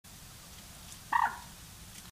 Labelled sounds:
Common Moorhen (Gallinula chloropus)
- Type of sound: call
- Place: brazo del este, sevilla, andalucía, Spain
- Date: 2016-01-08